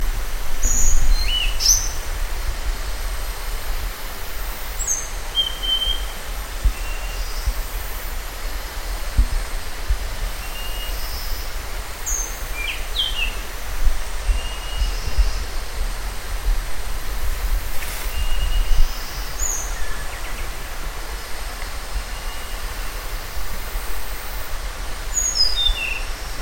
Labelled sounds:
Sunda Blue Flycatcher (Cyornis caerulatus)
- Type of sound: song
- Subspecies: albiventer
- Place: Sumay, Tebo Regency, Jambi, Indonesia
- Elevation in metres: 110
- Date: 2015-06-22